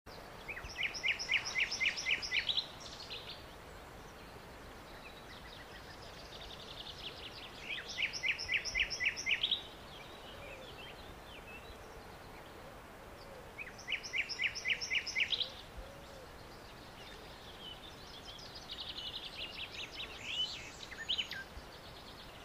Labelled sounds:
Common Nightingale (Luscinia megarhynchos)
- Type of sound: song
- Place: parque natural sierra norte, sevilla, andalucía, Spain
- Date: 2015-04-17